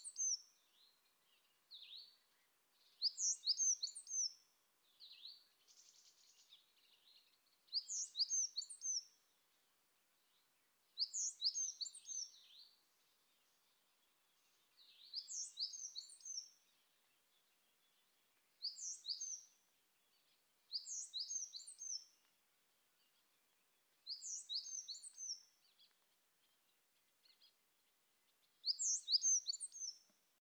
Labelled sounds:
Yellow-bellied Tit (Pardaliparus venustulus)
- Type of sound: song